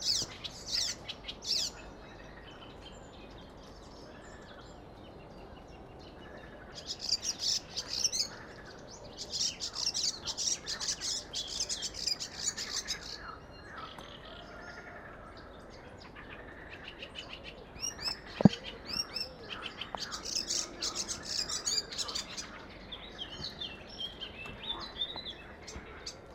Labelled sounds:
Icterine Warbler (Hippolais icterina)
- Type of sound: song